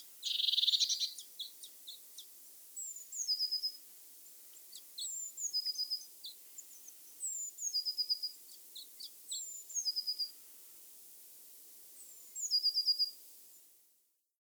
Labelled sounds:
Eurasian Blue Tit (Cyanistes caeruleus)
- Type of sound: song